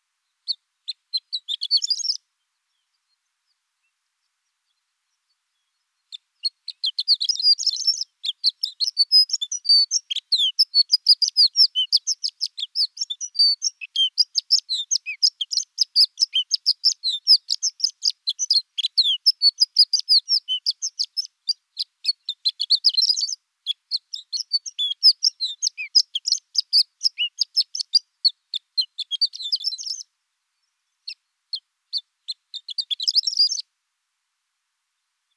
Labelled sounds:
Horned Lark (Eremophila alpestris)
- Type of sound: song
- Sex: male
- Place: Canyon, Yukon, Canada
- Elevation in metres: 1700
- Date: 2022-06-24 04:45